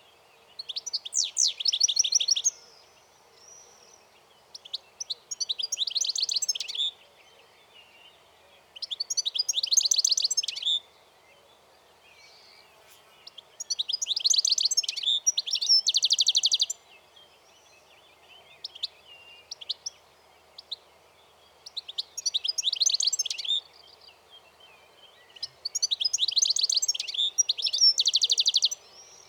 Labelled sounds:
European Goldfinch (Carduelis carduelis)
- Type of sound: song